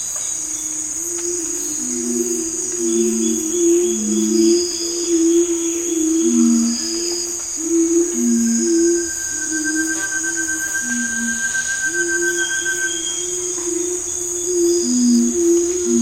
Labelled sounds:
Goliath Coucal (Centropus goliath)